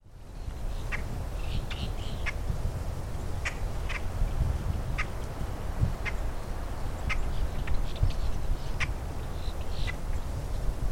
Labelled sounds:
Boat-tailed Grackle (Quiscalus major)
- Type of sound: call, song
- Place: Little Egg Harbor Township, Ocean County, New Jersey, United States
- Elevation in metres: 0
- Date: 2019-01-04 11:00
- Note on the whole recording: Flock of about 170 Boat-tailed Grackles perched on power lines and foraging in marsh